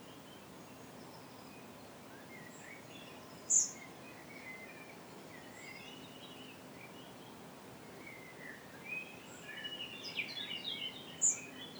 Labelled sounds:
Spotted Flycatcher (Muscicapa striata)